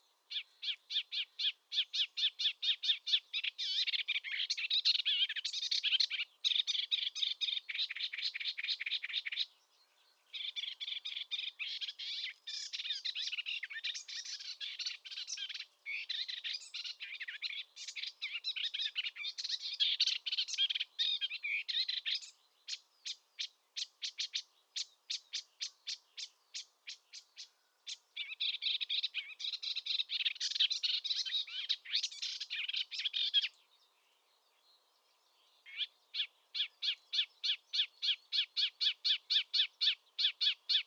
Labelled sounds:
Melodious Warbler (Hippolais polyglotta)
- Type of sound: song